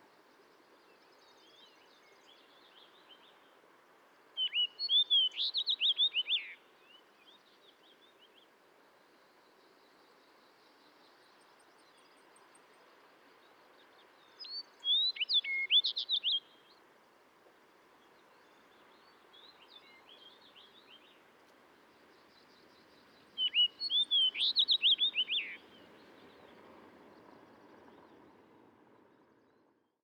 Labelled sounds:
Red Fox Sparrow (Passerella iliaca)
- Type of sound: song